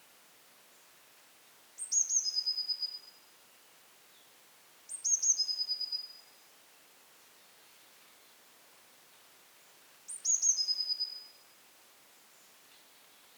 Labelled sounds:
Eurasian Blue Tit (Cyanistes caeruleus)
- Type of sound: song